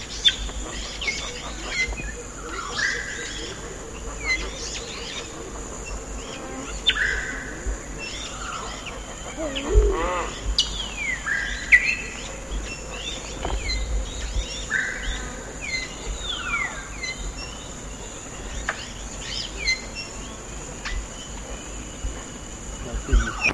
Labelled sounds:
Long-crested Myna (Basilornis corythaix)
- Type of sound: call